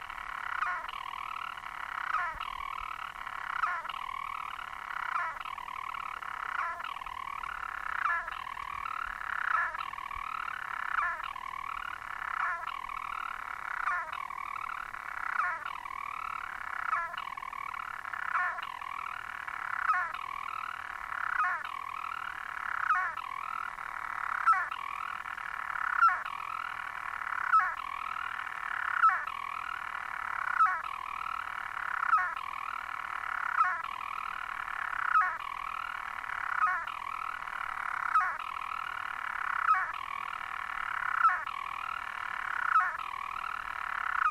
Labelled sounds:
European Storm Petrel (Hydrobates pelagicus)
- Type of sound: song